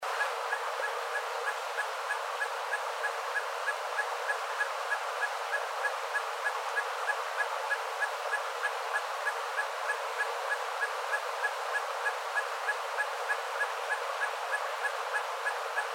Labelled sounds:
Large-footed Tapaculo (Scytalopus macropus)
- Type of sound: song
- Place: Bosque Unchog, Huanuco dept., Peru
- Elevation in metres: 3250
- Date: 2010-05-26 12:25
- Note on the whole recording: Response to playback by different individual in more dense forest, farther from mic